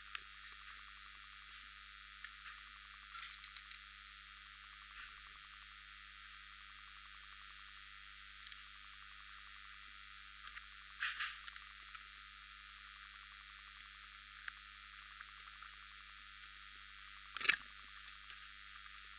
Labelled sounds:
Dodecanese Bright Bush-cricket (Poecilimon deplanatus)
- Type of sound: calling song